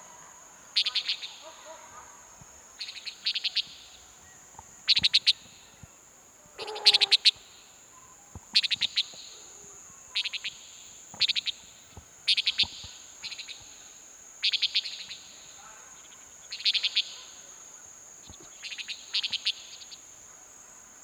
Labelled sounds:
Antillean Nighthawk (Chordeiles gundlachii)